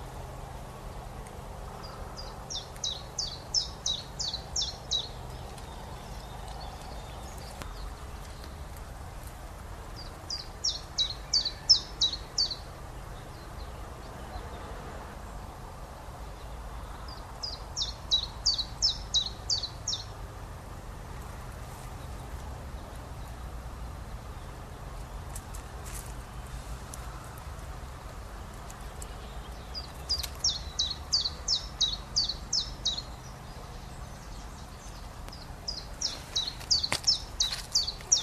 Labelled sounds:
Common Chiffchaff (Phylloscopus collybita)
- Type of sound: song